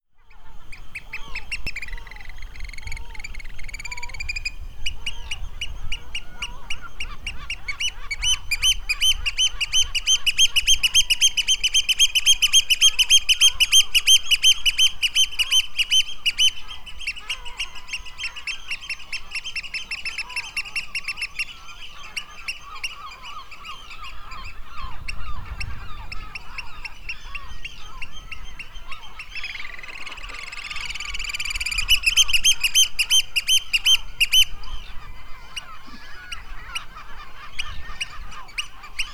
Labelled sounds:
Eurasian Oystercatcher (Haematopus ostralegus)
- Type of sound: song
- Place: Cellardyke, Fife, Scotland, United Kingdom
- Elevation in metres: 10
- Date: 2019-06-22 09:30